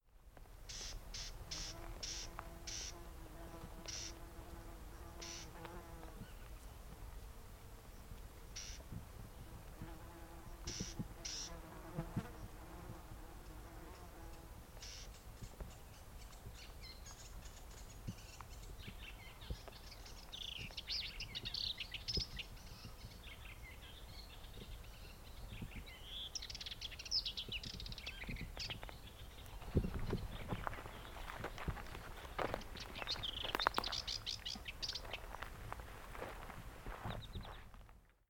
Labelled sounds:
Menetries's Warbler (Curruca mystacea)
- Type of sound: call, song
- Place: Jeryan Ecocentre, Uzbekistan
- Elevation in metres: 220
- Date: 2019-06-02 16:30